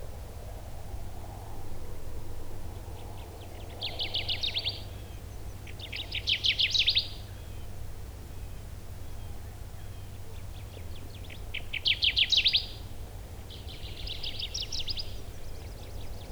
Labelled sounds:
Kirtland's Warbler (Setophaga kirtlandii)
- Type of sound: song